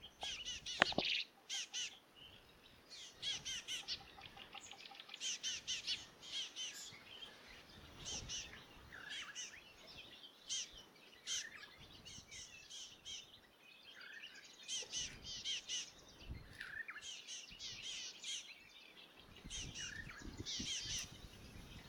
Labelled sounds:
Rattling Cisticola (Cisticola chiniana)
- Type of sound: song
- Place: Ngulia Lodge, Tsavo West NP, Kenya
- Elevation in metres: 950
- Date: 2015-10-24 11:00